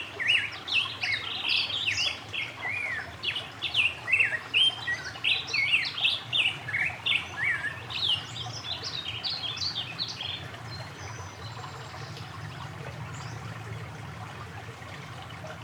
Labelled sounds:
Black-headed Grosbeak (Pheucticus melanocephalus)
- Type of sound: song